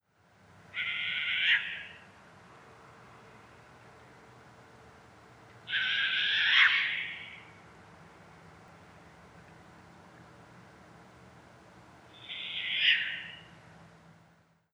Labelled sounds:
Short-eared Owl (Asio flammeus)
- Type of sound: alarm call
- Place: Ratuträsket, Robertsfors Ö, Robertsfors Municipality, Västerbotten County, Sweden
- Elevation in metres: 20
- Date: 2022-04-24 23:00